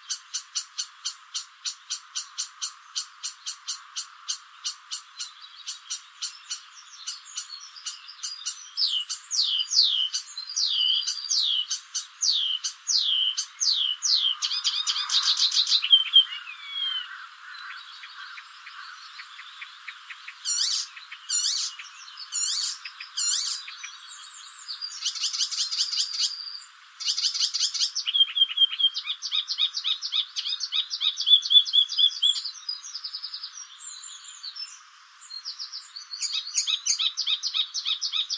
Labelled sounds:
Icterine Warbler (Hippolais icterina)
- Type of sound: song